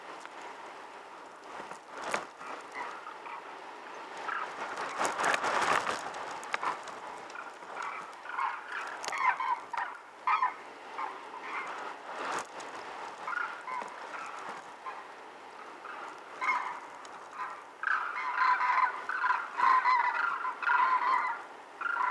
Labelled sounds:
Demoiselle Crane (Grus virgo)
- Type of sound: nocturnal flight call
- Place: Stepnoy, Sozak, South Kazakhstan Province, Kazakhstan
- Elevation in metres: 260
- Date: 2022-04-11 05:08